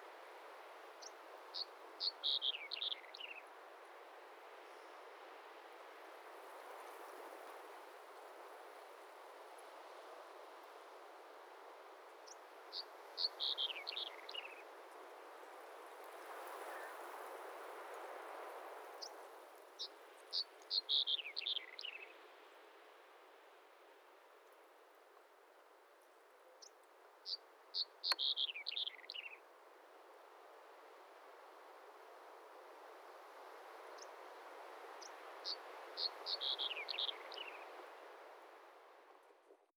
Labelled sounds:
Red-headed Bunting (Emberiza bruniceps)
- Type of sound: song